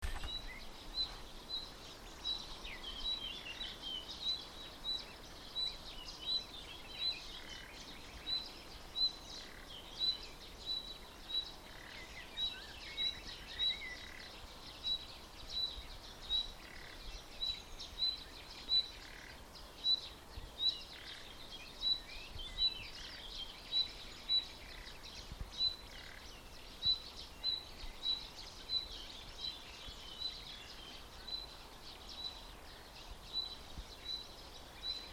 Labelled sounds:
Common Nightingale (Luscinia megarhynchos)
- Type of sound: alarm call, song
- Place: Lučenec, Lučenec, Banskobystrický kraj, Slovakia
- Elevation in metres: 180
- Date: 2018-05-22 05:00